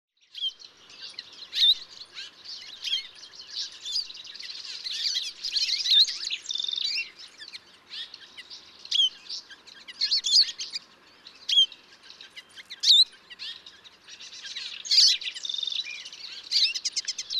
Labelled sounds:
Black-chinned Siskin (Spinus barbatus)
- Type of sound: call
- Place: Termas de Chillan, VIII Región, Chile
- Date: 2018-12-01 18:00